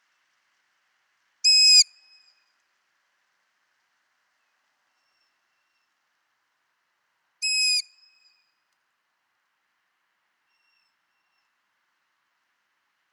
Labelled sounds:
Long-eared Owl (Asio otus)
- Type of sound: begging call